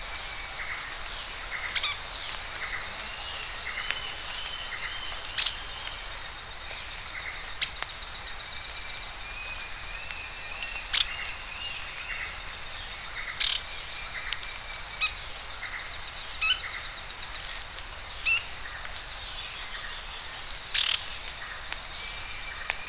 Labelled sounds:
Bahia Spinetail (Synallaxis cinerea)
- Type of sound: call
- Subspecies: cinerea
- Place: Boa Nova humid area, Bahia, Brazil
- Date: 2004-02-05 05:30
- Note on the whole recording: ID certainty 100%. (Archiv. tape 307 side B track 5 seq. A)